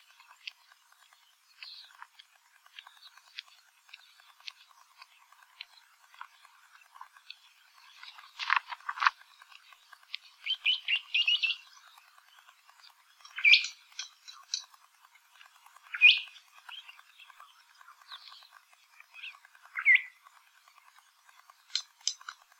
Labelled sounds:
Somali Starling (Onychognathus blythii)
- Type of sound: call